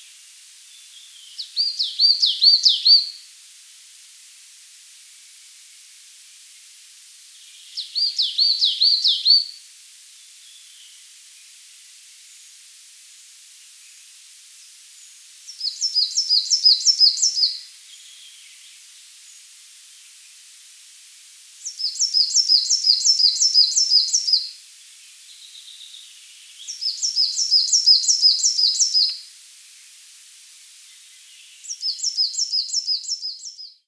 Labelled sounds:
Coal Tit (Periparus ater)
- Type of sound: song